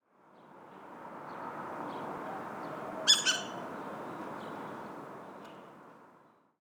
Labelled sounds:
Dusky Thrush (Turdus eunomus)
- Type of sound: call, flight call
- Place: Tianlin Community, Shanghai, China
- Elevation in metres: 10
- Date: 2023-01-26 08:45